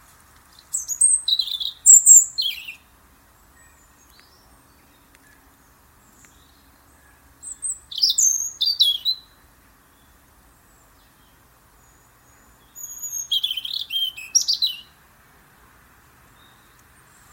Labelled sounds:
European Robin (Erithacus rubecula)
- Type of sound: song
- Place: Dommelplantsoen, Eindhoven, Noord-Brabant, Netherlands
- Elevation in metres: 20
- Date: 2020-09-11 11:43